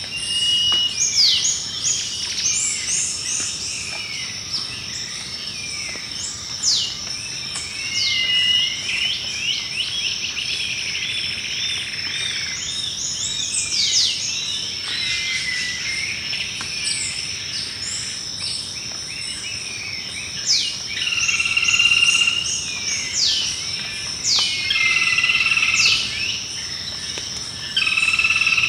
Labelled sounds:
Olive-backed Foliage-gleaner (Automolus infuscatus)
- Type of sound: song